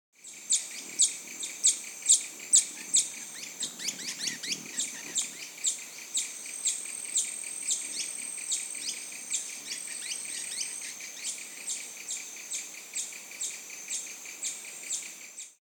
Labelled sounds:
Long-tailed Hermit (Phaethornis superciliosus)
- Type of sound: flight call, song
- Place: Cabo Frio camp -- Biological Dynamics of Forest Fragments Project, Brazil
- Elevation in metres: 100
- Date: 2018-07-14 11:53